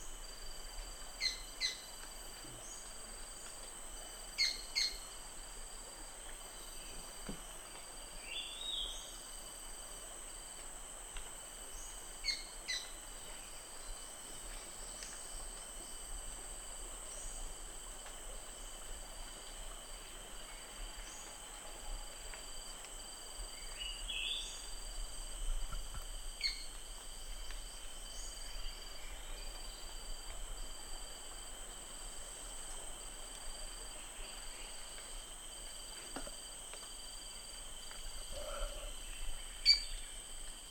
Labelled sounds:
Rufous Piculet (Sasia abnormis)
- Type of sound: call
- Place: Bintulu District (near Sebauh), Bahagian Bintulu, Sarawak, Malaysia
- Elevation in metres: 20
- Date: 2019-09-20 06:15
- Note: Recorded during a point count on the Penyilam River. Recordist, Kinsy Sekina, Observer, Alison Styring